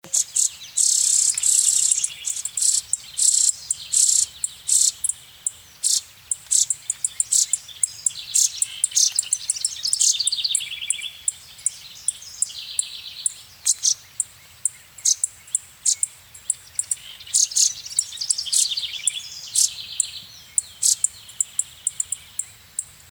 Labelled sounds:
Brown-headed Cowbird (Molothrus ater)
- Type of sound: begging call
- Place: Tama (near Burlington), Des Moines, Iowa, United States
- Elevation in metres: 220
- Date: 2018-07-19 09:00